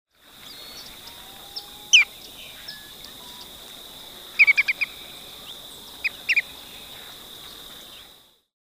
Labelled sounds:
Lesser Yellowlegs (Tringa flavipes)
- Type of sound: call, flight call
- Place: River Lakes Conservation Area near Viera, Brevard Co, Florida, United States
- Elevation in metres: 0
- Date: 2019-01-09 08:15
- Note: it called once and then it called in flight